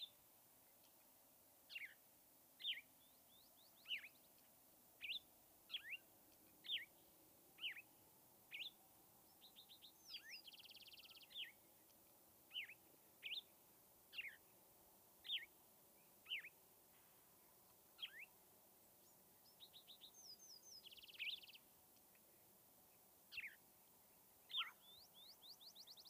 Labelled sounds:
Grey Vireo (Vireo vicinior)
- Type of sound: song